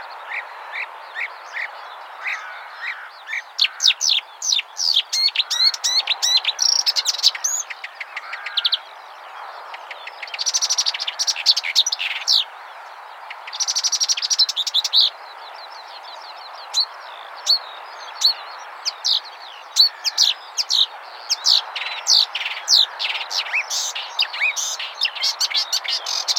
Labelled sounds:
Marsh Warbler (Acrocephalus palustris)
- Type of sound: song